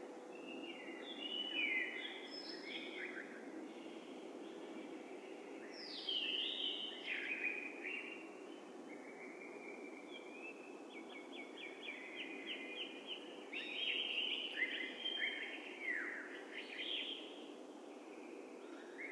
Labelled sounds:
Chinese Blackbird (Turdus mandarinus)
- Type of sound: dawn song